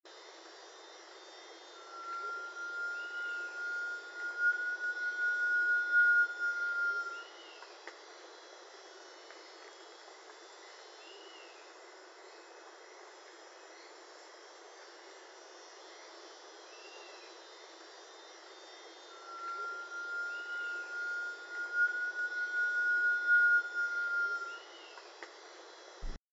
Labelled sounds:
Brazilian Tinamou (Crypturellus strigulosus)
- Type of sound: song
- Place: Garimpinho, Araguaína, TO, Brazil
- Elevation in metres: 190
- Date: 2013-11-16 06:00